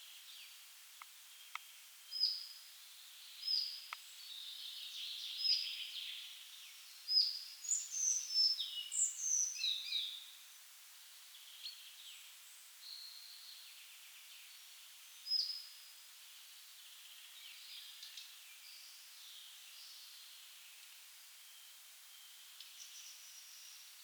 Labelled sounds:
Collared Flycatcher (Ficedula albicollis)